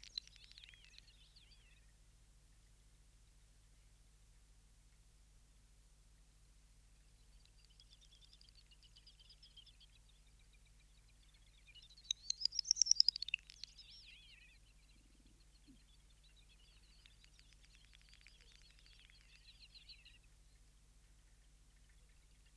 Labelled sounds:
Great Snipe (Gallinago media)